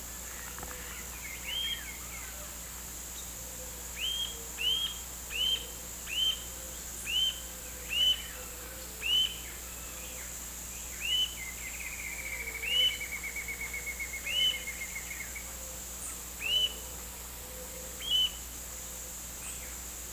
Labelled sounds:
Rufous-tailed Jacamar (Galbula ruficauda)
- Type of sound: call
- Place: Caño Orosi, Finca Candalayes, Vereda Candalayes, Trinidad, Casanare, Colombia
- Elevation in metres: 180
- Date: 2012-07-21 09:00
- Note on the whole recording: Bosque de galeria.Reference:OHMJPLEB3